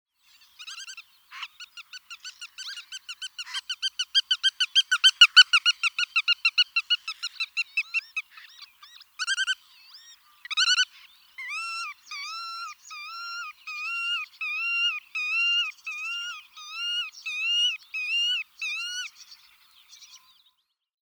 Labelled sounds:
Black-tailed Godwit (Limosa limosa)
- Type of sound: flight call, song
- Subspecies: limosa
- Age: adult
- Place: Masovian Voivodeship, Poland
- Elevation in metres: 110
- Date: 2020-04-24 08:00